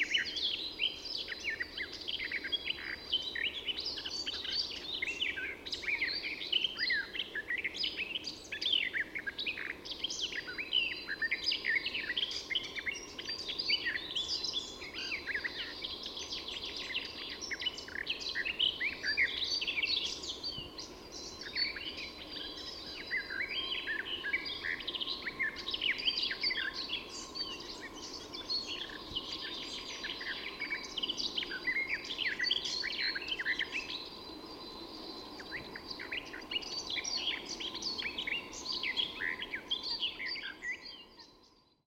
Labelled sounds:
Garden Warbler (Sylvia borin)
- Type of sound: song